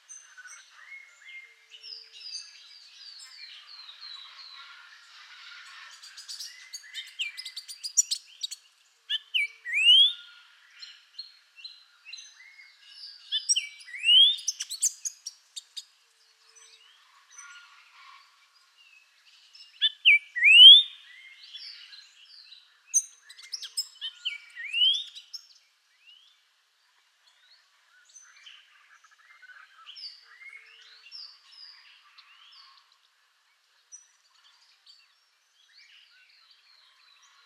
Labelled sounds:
Cinnamon-bellied Saltator (Saltator grandis)